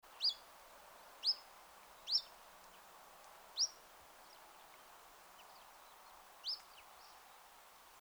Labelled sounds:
Common Chiffchaff (Phylloscopus collybita)
- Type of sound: call
- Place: Montargil, Ponte de Sor, Portalegre, Portugal
- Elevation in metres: 80
- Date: 2016-10-28 10:00
- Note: (reduction of low frequencies) Habitat: Salix sp